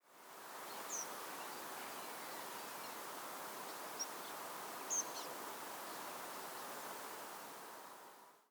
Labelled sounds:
Tree Pipit (Anthus trivialis)
- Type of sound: call
- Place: Gemeinde Koblach (near Koblach), Feldkirch District, Vorarlberg, Austria
- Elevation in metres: 420
- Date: 2022-09-11 08:30